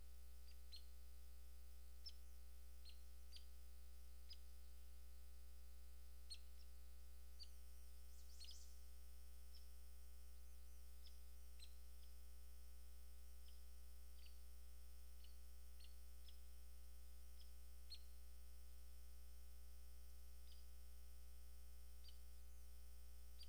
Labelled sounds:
Hairy Woodpecker (Leuconotopicus villosus)